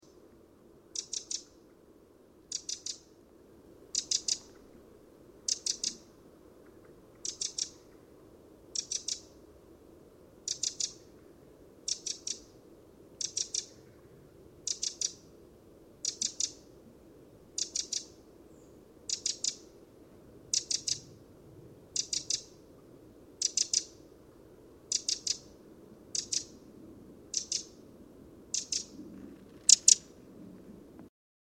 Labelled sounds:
Eurasian Wren (Troglodytes troglodytes)
- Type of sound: alarm call
- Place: Saint-Martin-d'Uriage, Isère, Auvergne-Rhône-Alpes, France
- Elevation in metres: 1100
- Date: 2020-01-03 09:00